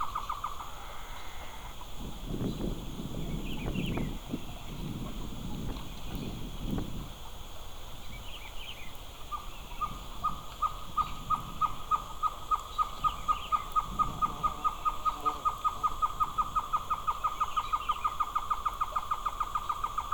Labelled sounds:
Great Antshrike (Taraba major)
- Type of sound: song